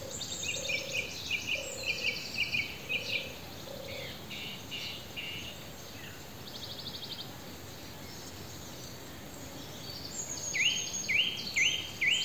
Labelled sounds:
Song Thrush (Turdus philomelos)
- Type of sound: song